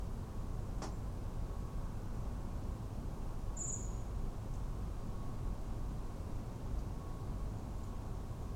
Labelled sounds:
Common Blackbird (Turdus merula)
- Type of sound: flight call, nocturnal flight call
- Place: Basel, Basel-Stadt, Basel-Stadt, Switzerland
- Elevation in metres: 280
- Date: 2020-02-25 03:30